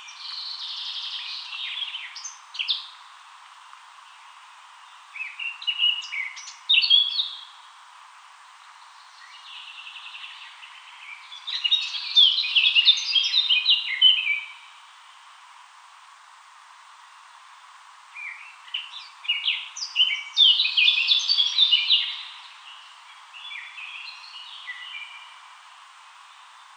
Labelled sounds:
Eurasian Blackcap (Sylvia atricapilla)
- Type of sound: song